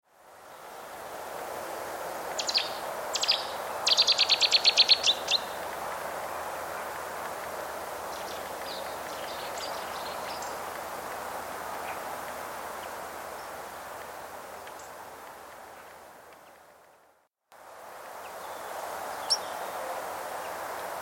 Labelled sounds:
Cetti's Warbler (Cettia cetti)
- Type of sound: call, song
- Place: Solaíño, Imo, Dodro, A Coruña, Galicia, Spain
- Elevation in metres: 0
- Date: 2022-01-14 13:00
- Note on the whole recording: Songs and calls of two different males